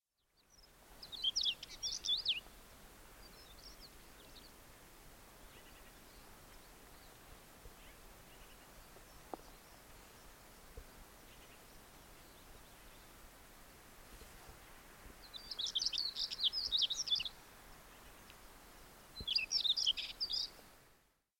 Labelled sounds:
Siberian Stonechat (Saxicola maurus)
- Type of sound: song
- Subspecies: maurus
- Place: Almaty, Karasay District, Almaty Province, Kazakhstan
- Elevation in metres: 2800
- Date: 2017-06-25 12:30
- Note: Male song from willow bushes at bottom of steep juniper scrub